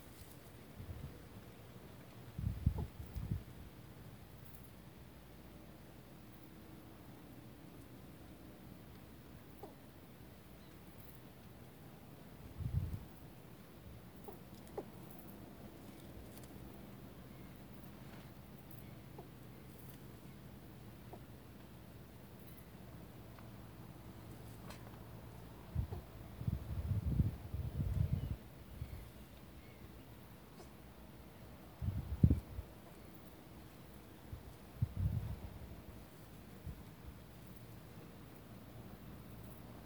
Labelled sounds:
Lesser Roadrunner (Geococcyx velox)